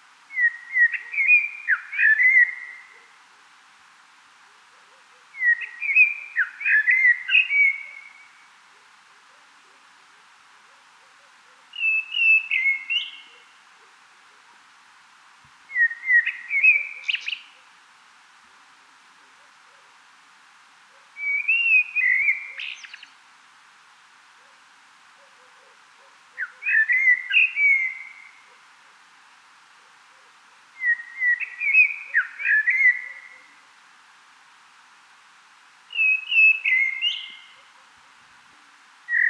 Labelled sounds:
Common Blackbird (Turdus merula)
- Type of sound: song